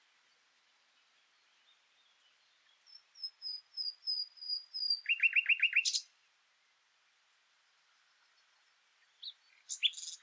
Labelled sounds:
Common Nightingale (Luscinia megarhynchos)
- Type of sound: song
- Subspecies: megarhynchos
- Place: Neeracherried ZH, Switzerland
- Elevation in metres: 410
- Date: 2010-05-15 07:00